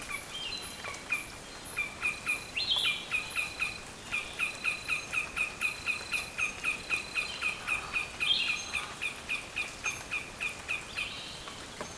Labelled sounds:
Blackish Tapaculo (Scytalopus latrans)
- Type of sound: song
- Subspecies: latrans
- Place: Gachalá, Cundinamarca, Colombia
- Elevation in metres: 2100
- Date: 2018-05-05 08:04